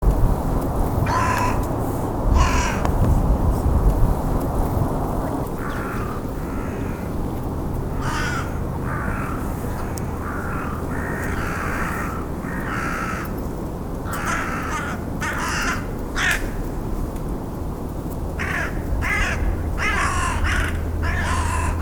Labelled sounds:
Hooded Crow (Corvus cornix)
- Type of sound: call, song
- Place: Cheboksary, gorod Cheboksary, Chuvashia, Russian Federation
- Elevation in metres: 150
- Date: 2014-03-04 14:00